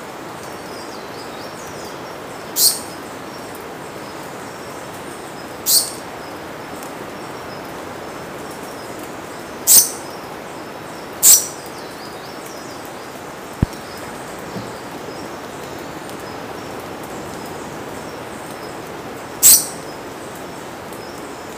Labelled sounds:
Black-cheeked Gnateater (Conopophaga melanops)
- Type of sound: call